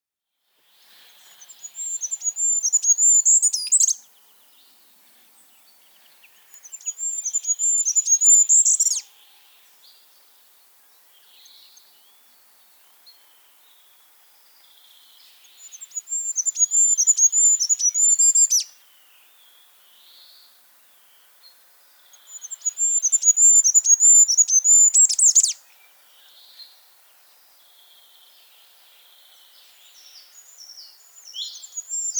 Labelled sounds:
Goldcrest (Regulus regulus)
- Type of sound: song
- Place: Stange, Hedmark, Norway
- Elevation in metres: 150
- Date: 2017-05-06 09:45